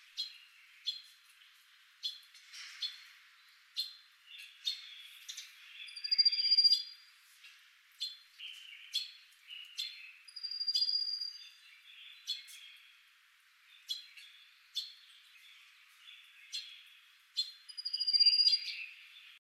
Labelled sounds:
Rufous-faced Warbler (Abroscopus albogularis)
- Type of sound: song